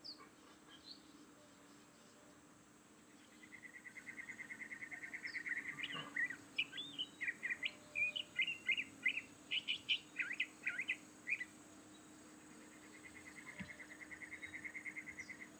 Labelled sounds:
Curve-billed Thrasher (Toxostoma curvirostre)
- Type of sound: song